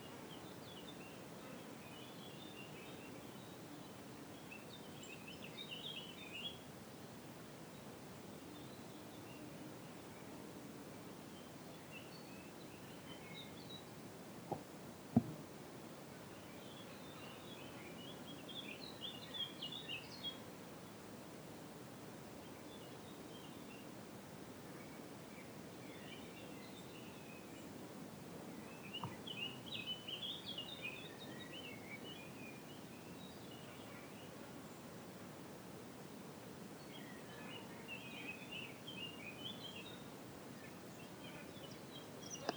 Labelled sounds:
Eurasian Blackcap (Sylvia atricapilla)